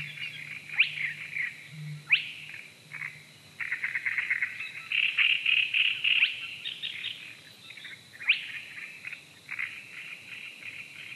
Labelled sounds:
Great Reed Warbler (Acrocephalus arundinaceus)
- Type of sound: song